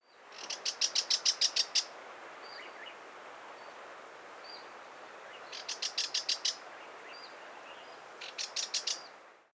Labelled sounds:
Sardinian Warbler (Curruca melanocephala)
- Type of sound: call
- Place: Yumurtalık Lagünleri Milli Parkı (Halep çamı ormanı), Adana, Turkey
- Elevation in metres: 0
- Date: 2020-12-13 13:45